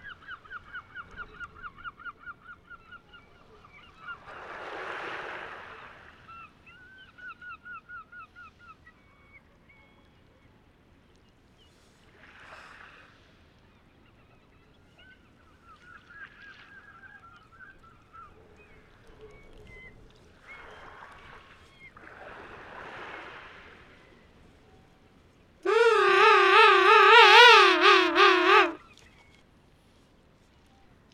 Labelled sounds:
King Penguin (Aptenodytes patagonicus)
- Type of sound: song